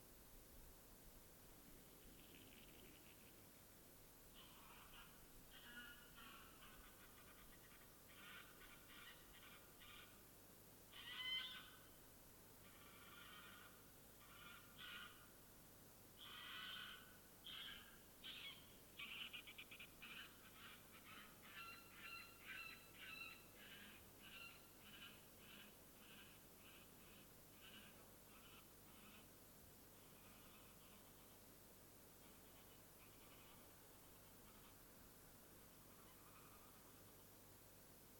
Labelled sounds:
Greylag Goose (Anser anser)
- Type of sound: flight call, nocturnal flight call
- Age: adult
- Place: Kinloch, Isle of Rum, Scotland, United Kingdom
- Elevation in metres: 10
- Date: 2021-04-11 21:43